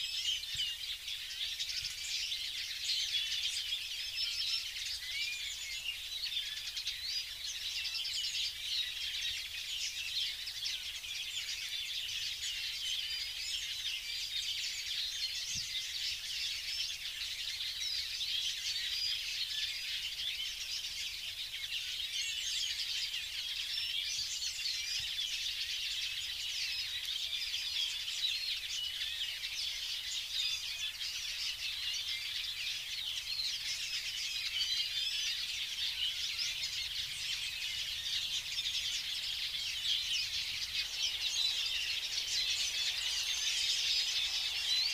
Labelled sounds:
Common Linnet (Linaria cannabina)